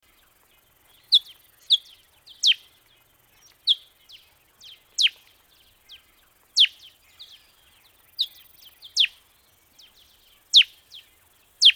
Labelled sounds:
New Holland Honeyeater (Phylidonyris novaehollandiae)
- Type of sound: song
- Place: Barren Grounds Nature Reserve, New South Wales, Australia
- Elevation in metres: 600
- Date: 2016-01-11 05:30
- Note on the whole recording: song at dawn from a bird perched on top of a short bush in open, brushy, wet heath